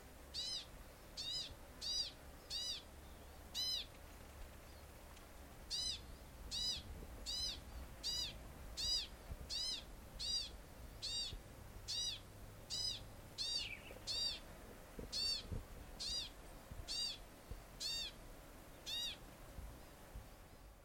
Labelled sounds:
Nile Valley Sunbird (Hedydipna metallica)